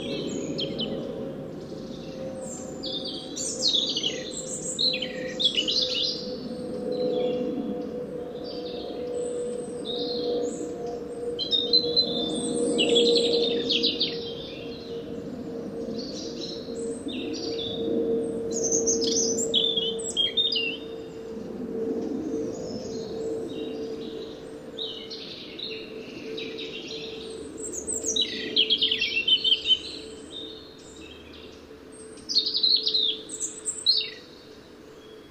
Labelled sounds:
European Robin (Erithacus rubecula)
- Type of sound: song